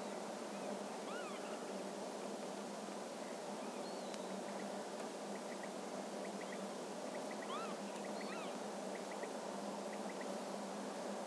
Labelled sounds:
Common Quail (Coturnix coturnix)
- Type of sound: song